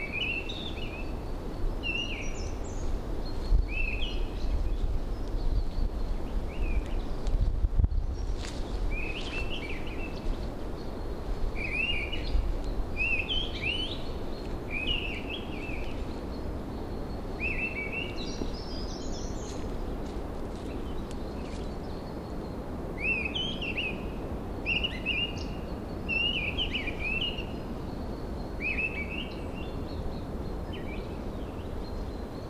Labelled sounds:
Mistle Thrush (Turdus viscivorus)